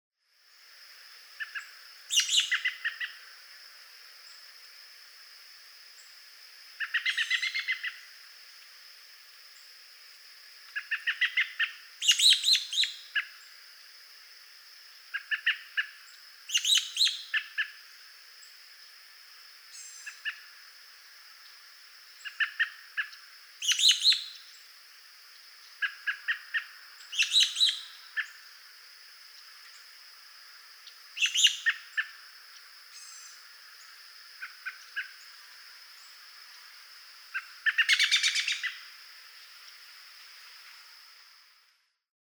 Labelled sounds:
American Robin (Turdus migratorius)
- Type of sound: call
- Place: Oak Hammock Trail, Merritt Island NWR, Brevard County, Florida, United States
- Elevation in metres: 0
- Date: 2014-01-14 07:52
- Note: one of about four American Robins moving along the tops of the trees